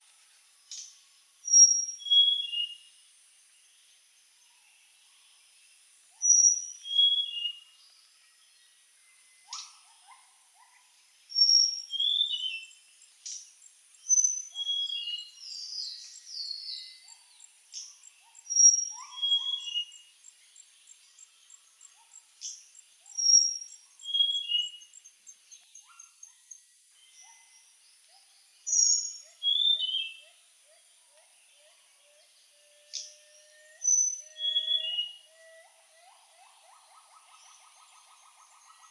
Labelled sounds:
Grey-chested Jungle Flycatcher (Cyornis umbratilis)
- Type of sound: call, song
- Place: SAFE project, Sabah, Borneo, Malaysia
- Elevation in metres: 380
- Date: 2015-07-31 08:00
- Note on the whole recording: Bornean Gibbon also in background